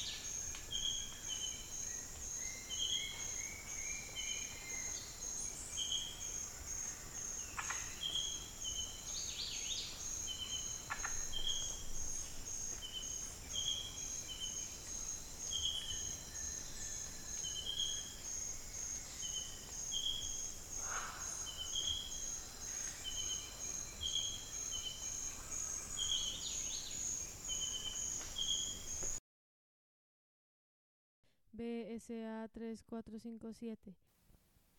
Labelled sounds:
Green Oropendola (Psarocolius viridis)